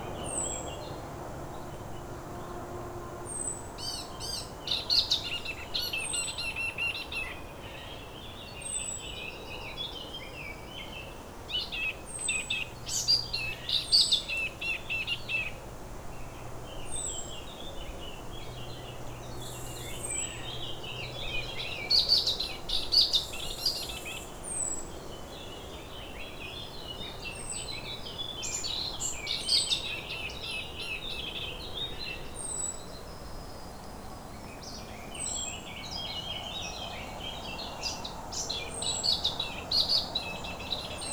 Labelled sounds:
Eurasian Blackcap (Sylvia atricapilla)